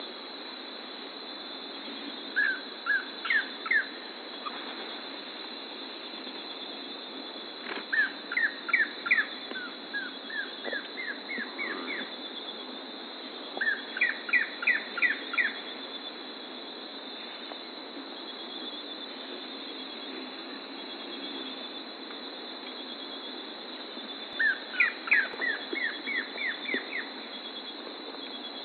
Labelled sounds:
Blackish Antbird (Cercomacroides nigrescens)
- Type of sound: dawn song
- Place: Porvenir, José Miguel de Velasco, Santa Cruz Department, Bolivia
- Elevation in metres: 200
- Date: 2021-05-24 06:18
- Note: On the edge of a clearing, airstrip. There was a "Sur" in the night that means that temperature did fall by 10 degrees which is a lot in humid forest. So birds started later and less asbundant